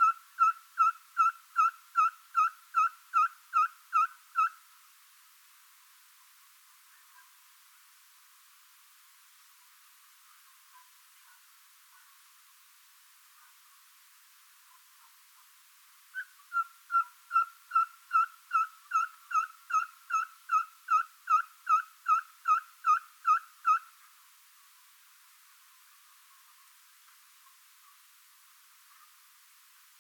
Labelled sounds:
Ferruginous Pygmy Owl (Glaucidium brasilianum)
- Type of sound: song